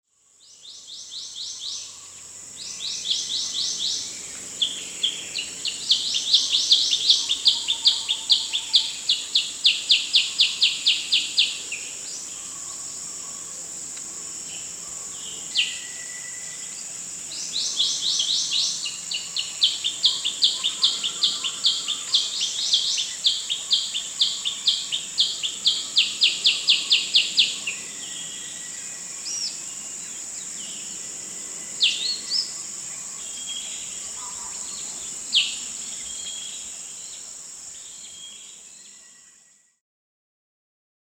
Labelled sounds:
Black-headed Bulbul (Brachypodius melanocephalos)
- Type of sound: song
- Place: Malua Forest Reserve, Sabah, Borneo, Malaysia
- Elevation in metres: 240